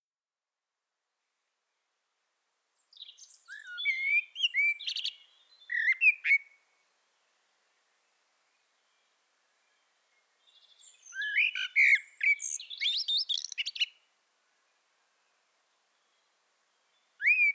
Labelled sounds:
Common Blackbird (Turdus merula)
- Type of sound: song
- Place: Essen-Werden, Ruhrgebiet, Nordrhein-Westfalen, Germany
- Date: 2018-03-24 04:23